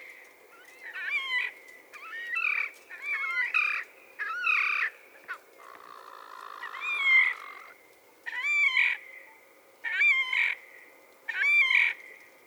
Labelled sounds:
Horned Grebe (Podiceps auritus)